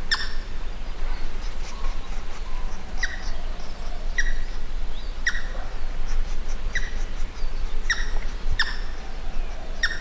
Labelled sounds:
Brown Eared Pheasant (Crossoptilon mantchuricum)
- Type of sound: call